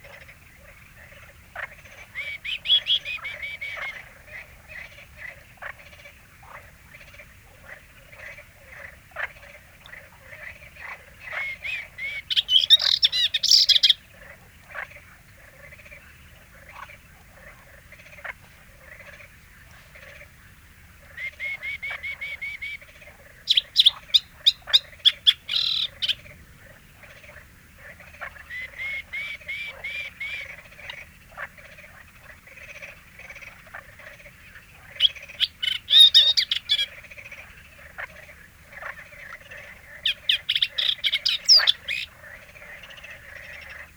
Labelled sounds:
Moustached Warbler (Acrocephalus melanopogon)
- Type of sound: song